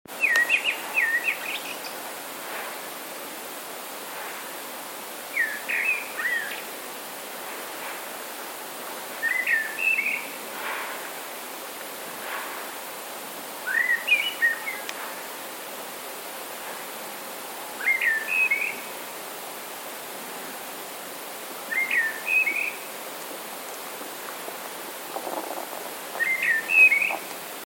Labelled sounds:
Common Blackbird (Turdus merula)
- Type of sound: song
- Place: Spree-Neiße (near Tschernitz), Brandenburg, Germany
- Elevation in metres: 130
- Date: 2014-02-28 18:00